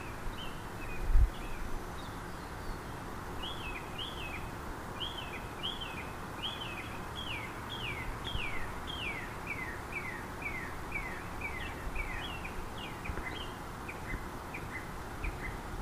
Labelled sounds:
Northern Mockingbird (Mimus polyglottos)
- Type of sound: song